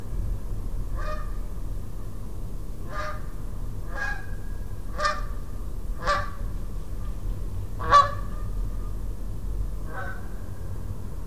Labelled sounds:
Canada Goose (Branta canadensis)
- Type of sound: flight call, nocturnal flight call
- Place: Great Britain (near Hunmanby), North Yorkshire, England, United Kingdom
- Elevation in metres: 60
- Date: 2021-02-27 23:47